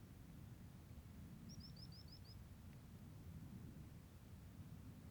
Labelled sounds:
Common Sandpiper (Actitis hypoleucos)
- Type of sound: call, flight call
- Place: Gmina Rydzyna (near Dąbcze), leszczyński, wielkopolskie, Poland
- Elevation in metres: 90
- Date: 2019-08-19 08:08